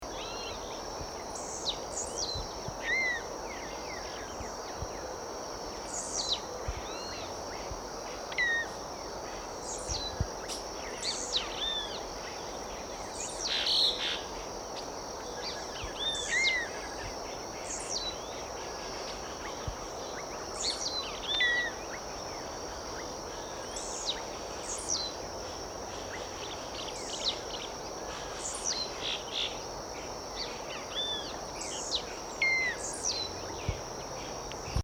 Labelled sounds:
Large Elaenia (Elaenia spectabilis)
- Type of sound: call
- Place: Napo, Ecuador
- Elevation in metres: 360
- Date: 2013-09-11 08:00
- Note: Recording not modified. Bird seen then recorded. In Gynerium-dominated, island habitat where Plain-breasted Ground-Dove, Castelnau's Antshrike, and Fuscous Flycatcher were present. In Mottle-backed Elaenia territory. After this recording was made, I played a 'song' of Large Elaenia from Brazil; the bird instantly and quietly flew over the speaker area and vanished into the Gynerium habitat. Large (size of nearby mottle-backed), yellowish belly, squarish head (no crest or white visible)